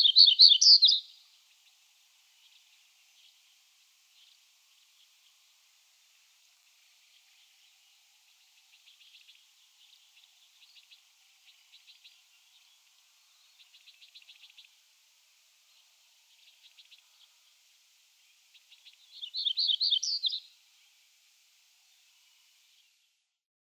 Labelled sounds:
Black-throated Grey Warbler (Setophaga nigrescens)
- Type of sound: song